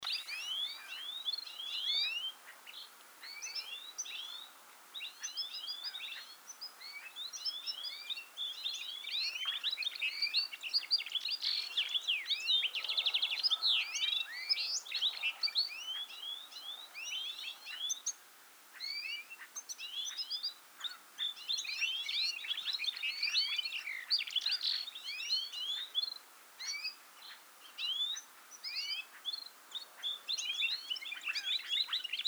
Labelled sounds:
Yemen Linnet (Linaria yemenensis)
- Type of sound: song
- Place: Dahna Falls مطعم ومنتجع واجهة تنومة (near Tanomah), Tanomah, Aseer Province, Saudi Arabia
- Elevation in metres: 2200
- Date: 2021-12-03 08:41